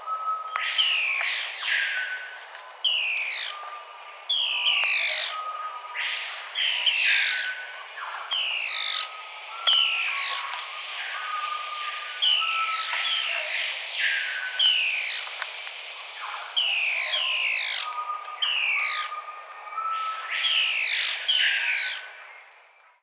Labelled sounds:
Black-spotted Bare-eye (Phlegopsis nigromaculata)
- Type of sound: call